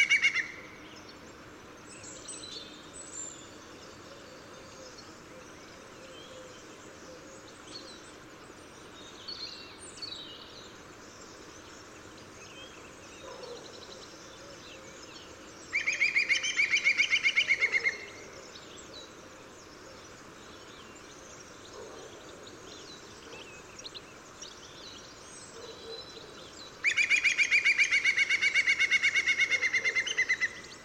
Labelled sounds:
Iberian Green Woodpecker (Picus sharpei)
- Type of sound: song